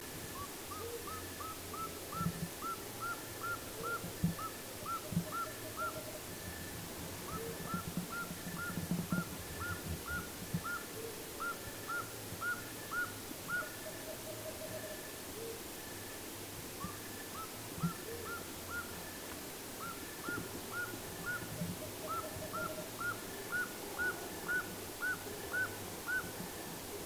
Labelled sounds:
Northern Saw-whet Owl (Aegolius acadicus)
- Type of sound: call
- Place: Buckhorn Campground, San Gabriel Mountains, Los Angeles County, California, United States
- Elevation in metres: 2000
- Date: 2015-06-22 21:43